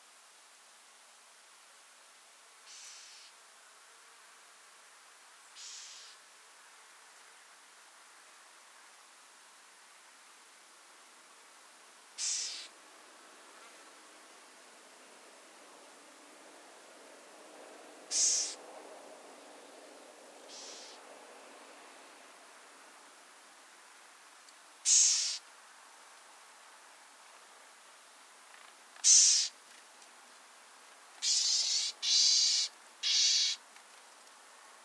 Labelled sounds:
Black-tailed Gnatcatcher (Polioptila melanura)
- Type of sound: call